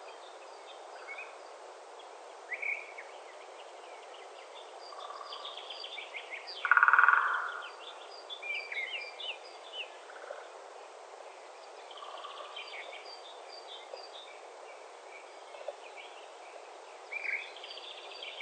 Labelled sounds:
Great Spotted Woodpecker (Dendrocopos major)